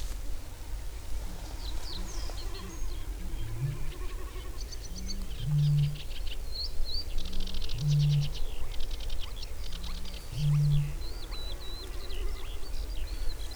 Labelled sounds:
Eurasian Bittern (Botaurus stellaris)
- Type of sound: song
- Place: Gmina Suraż (near Samułki Małe), Bielsk County, Podlaskie Voivodeship, Poland
- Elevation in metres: 120
- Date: 2022-05-09 20:00